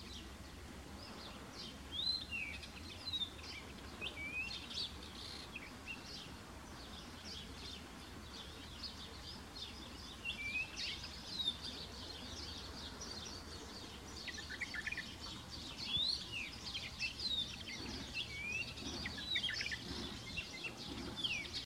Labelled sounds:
Black Scrub Robin (Cercotrichas podobe)
- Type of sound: song
- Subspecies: melanoptera
- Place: Al Umran, Al Ahsa, Eastern Province, Saudi Arabia
- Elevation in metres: 130
- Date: 2020-01-24 07:30